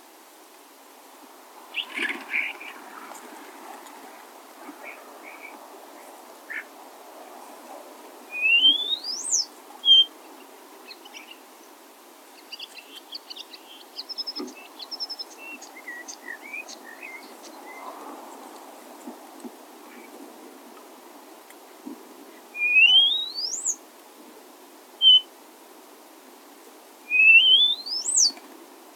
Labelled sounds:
Common Starling (Sturnus vulgaris)